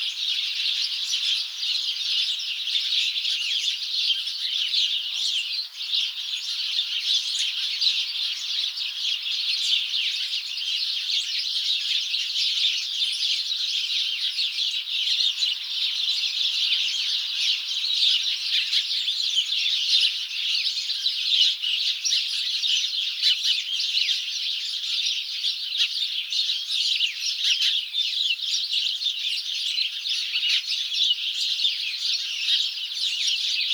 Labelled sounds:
House Sparrow (Passer domesticus)